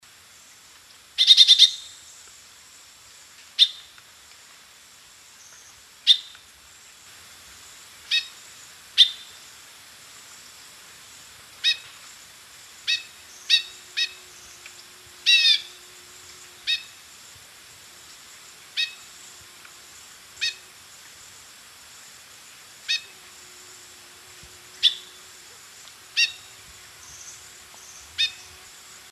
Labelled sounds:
Orange-bellied Euphonia (Euphonia xanthogaster)
- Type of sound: call
- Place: CEPLAC Una, Una, Bahia, Brazil
- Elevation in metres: 80
- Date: 2008-06-22 10:10